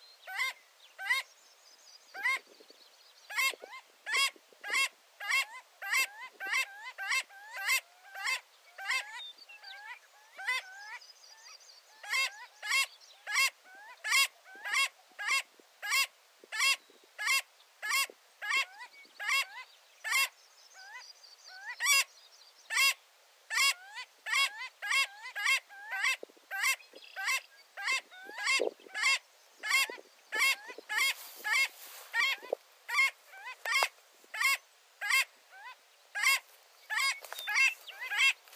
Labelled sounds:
Marbled Godwit (Limosa fedoa)
- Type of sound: call